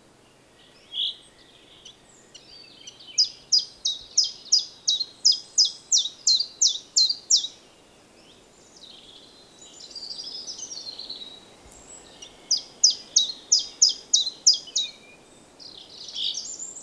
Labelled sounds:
Common Chiffchaff (Phylloscopus collybita)
- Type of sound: song